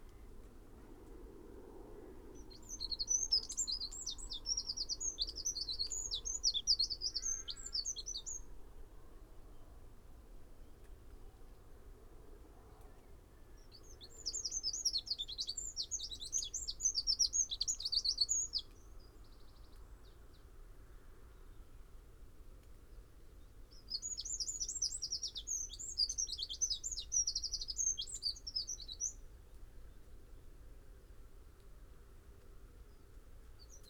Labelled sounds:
Eurasian Wren (Troglodytes troglodytes)
- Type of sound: song, subsong
- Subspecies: troglodytes
- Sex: male
- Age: adult
- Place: Ryedale District (near Helperthorpe), North Yorkshire, England, United Kingdom
- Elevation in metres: 80
- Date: 2020-09-07 07:10